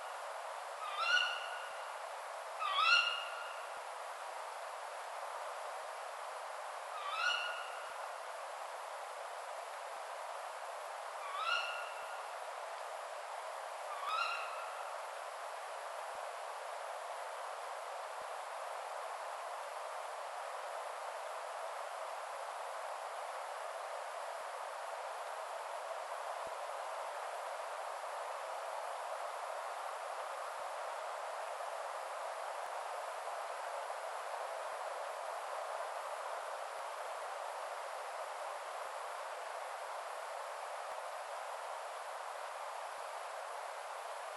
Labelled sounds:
Tawny Owl (Strix aluco)
- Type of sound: call